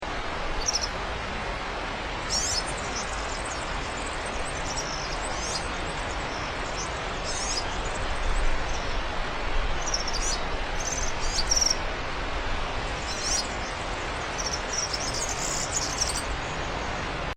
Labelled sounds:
European Serin (Serinus serinus)
- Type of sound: call, song
- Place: Villar d'arêne, France
- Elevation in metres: 1600
- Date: 2007-05-21